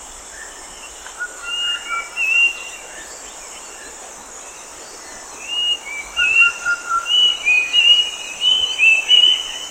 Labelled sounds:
Plaintive Cuckoo (Cacomantis merulinus)
- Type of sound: song
- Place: Borneo Rainforest Lodge, Danum Valley, Sabah, Borneo, Malaysia
- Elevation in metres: 170
- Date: 2015-01-15 09:30